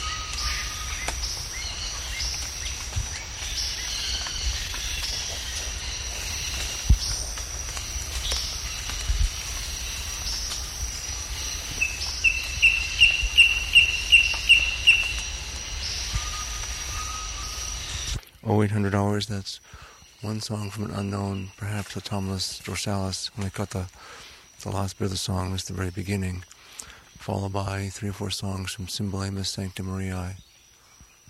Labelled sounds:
Bamboo Antshrike (Cymbilaimus sanctaemariae)
- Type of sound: song